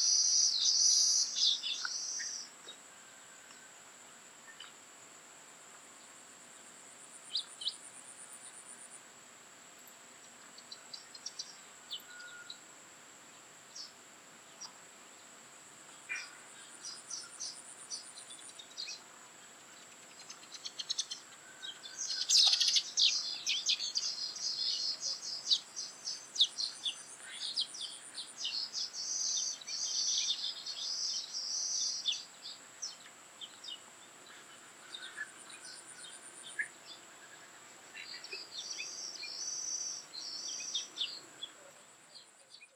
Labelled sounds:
Streaked Weaver (Ploceus manyar)
- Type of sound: flight call
- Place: That Luang (south), Vientiane Prefecture, Laos
- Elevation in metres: 170
- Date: 2022-08-06 08:45
- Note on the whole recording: 1-2 birds singing, some calling in the reeds; on breeding site